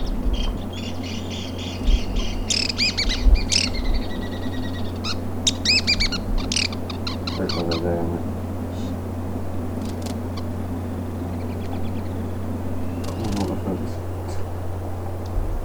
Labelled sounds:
Ash-breasted Tit-Tyrant (Anairetes alpinus)
- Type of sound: song
- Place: Bolivia
- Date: 2006-10-08